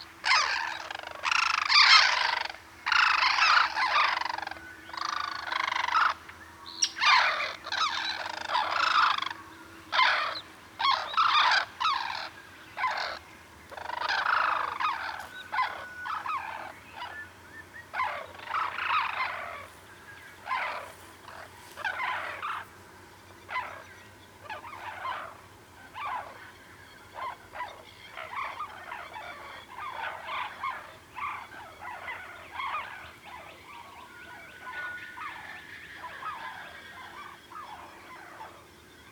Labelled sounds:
Sarus Crane (Antigone antigone)
- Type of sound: flight call